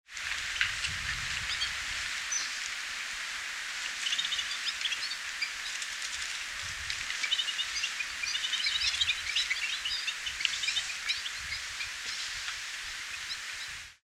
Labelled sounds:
Atlantic Canary (Serinus canaria)
- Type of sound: call
- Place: Isla de la Palma (near Puntallana), Santa Cruz de Tenerife, Canarias, Spain
- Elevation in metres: 600
- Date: 2012-12-10 12:00